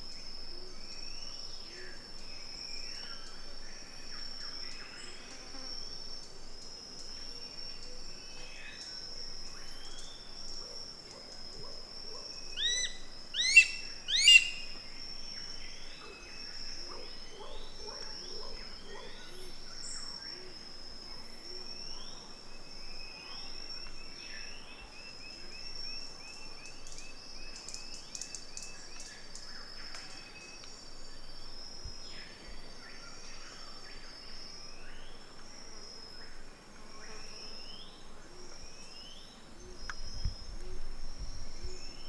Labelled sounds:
Variable Goshawk (Accipiter hiogaster)
- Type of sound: call